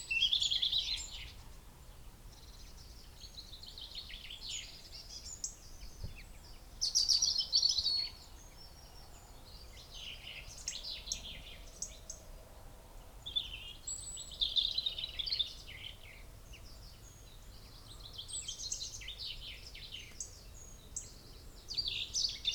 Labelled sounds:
European Robin (Erithacus rubecula)
- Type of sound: song